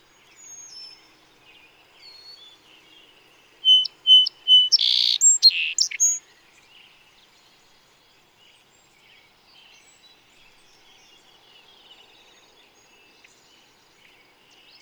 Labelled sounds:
Song Sparrow (Melospiza melodia)
- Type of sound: song